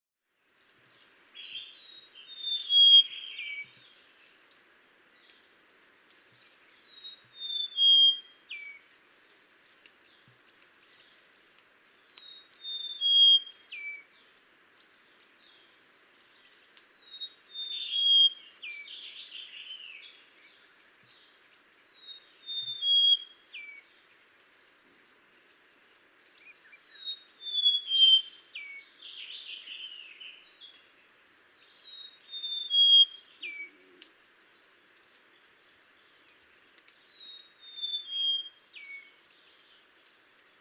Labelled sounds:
Brown Scrub Robin (Cercotrichas signata)
- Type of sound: song
- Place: Kurisa Moya, Tzaneen, Limpopo, South Africa
- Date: 2013-02-06 06:00